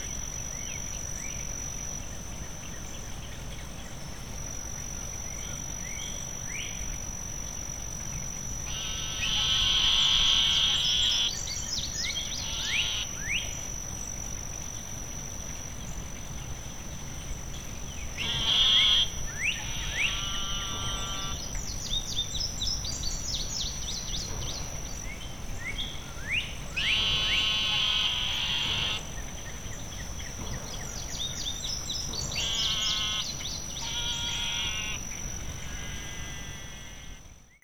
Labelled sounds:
Eastern Narrow-mouthed Toad (Gastrophryne carolinensis)
- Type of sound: advertisement call